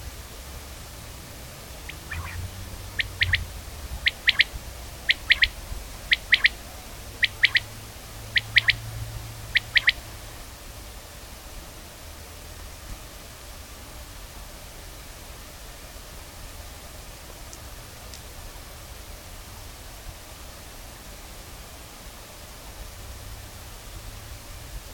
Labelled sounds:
Common Quail (Coturnix coturnix)